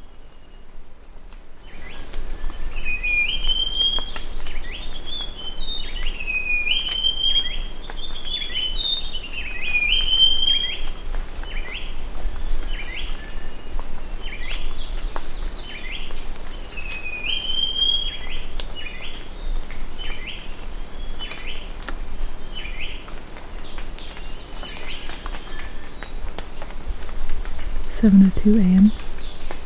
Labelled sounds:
Russet-crowned Warbler (Myiothlypis coronata)